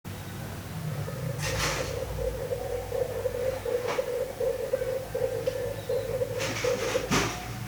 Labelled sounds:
Red Collared Dove (Streptopelia tranquebarica)
- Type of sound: call
- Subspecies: humilis
- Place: Tambon Sai Ma, Amphoe Mueang Nonthaburi, Chang Wat Nonthaburi, Thailand
- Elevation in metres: 10
- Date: 2018-05-16 13:30
- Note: The individual was looking for preferable nesting area